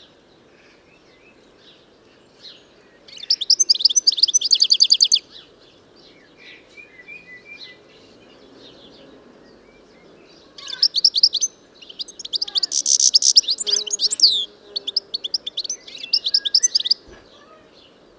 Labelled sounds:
European Goldfinch (Carduelis carduelis)
- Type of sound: song